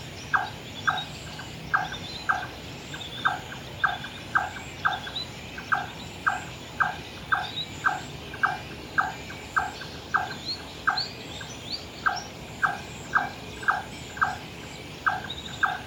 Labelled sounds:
Large-tailed Nightjar (Caprimulgus macrurus)